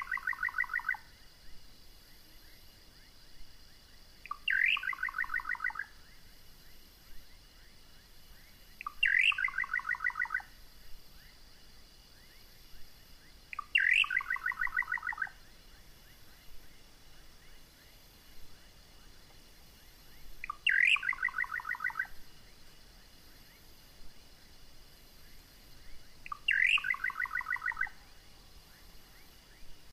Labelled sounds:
Little Nightjar (Setopagis parvula)
- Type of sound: song